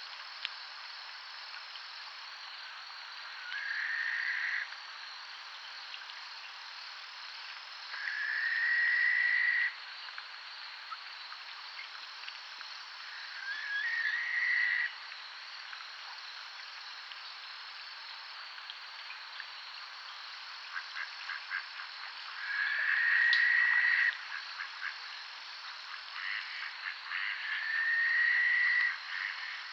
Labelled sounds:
Western Barn Owl (Tyto alba)
- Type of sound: song